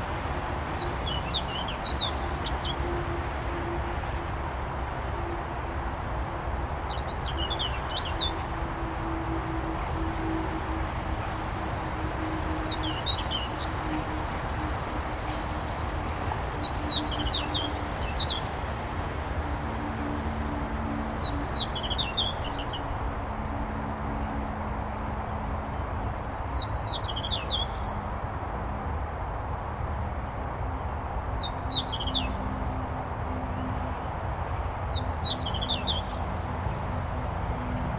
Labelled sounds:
Common Whitethroat (Curruca communis)
- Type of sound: song